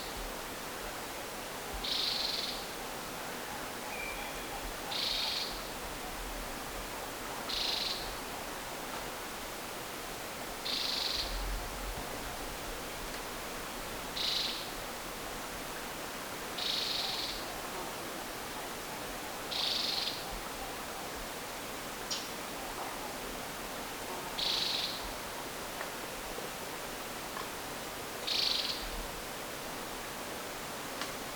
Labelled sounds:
Cinnamon Bracken Warbler (Bradypterus cinnamomeus)
- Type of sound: call